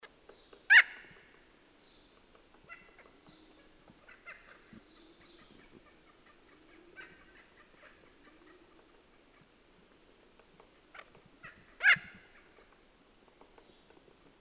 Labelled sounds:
Thick-billed Parrot (Rhynchopsitta pachyrhyncha)
- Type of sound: call
- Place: Cerro Cinco Millas, near Madera, Chihuahua, Mexico
- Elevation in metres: 2600
- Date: 2013-08-10 13:05
- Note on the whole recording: calls of birds at a colony; primarily six perched birds